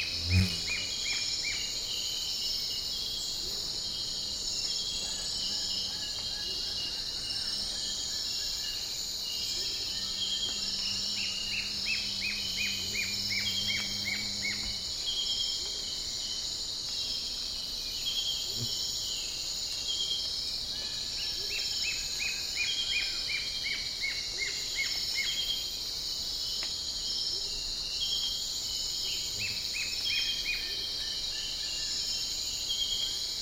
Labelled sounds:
White-flanked Antwren (Myrmotherula axillaris)